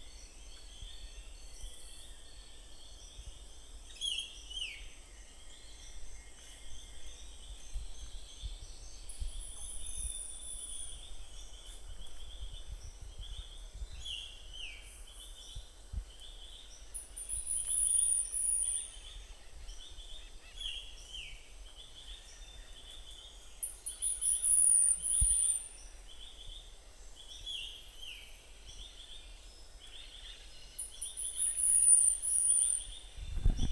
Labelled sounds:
Pectoral Sparrow (Arremon taciturnus)
- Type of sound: song